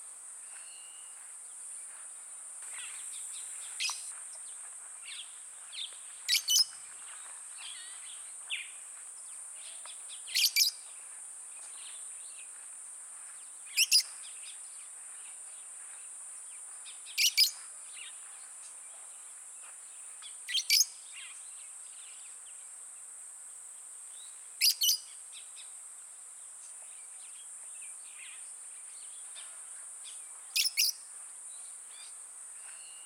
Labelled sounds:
Fischer's Lovebird (Agapornis fischeri)
- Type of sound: call
- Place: Sinoni, Ngorongoro, Mkoa wa Arusha, Tanzania
- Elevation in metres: 1600
- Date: 2024-04-07 07:30